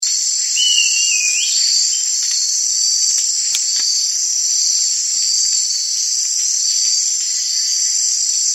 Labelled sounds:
Guianan Schiffornis (Schiffornis olivacea)
- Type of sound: song
- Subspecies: wallacii
- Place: Reserva Biologica da Campina, north of Manaus, Brazil
- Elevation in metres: 70
- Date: 2006-02-01 08:45